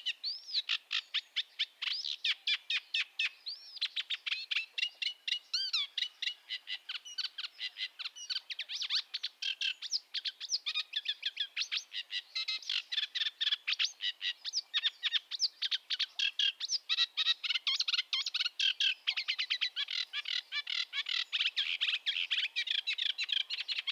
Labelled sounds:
Eurasian Reed Warbler (Acrocephalus scirpaceus)
- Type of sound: song